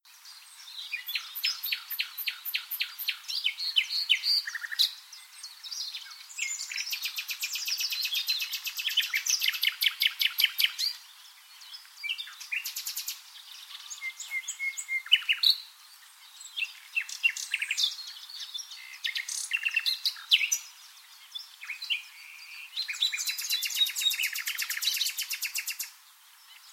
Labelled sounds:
Common Nightingale (Luscinia megarhynchos)
- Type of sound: song
- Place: Nederland, Steenwijkerland, Overijssel, Netherlands
- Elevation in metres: 0
- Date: 2012-04-29 14:00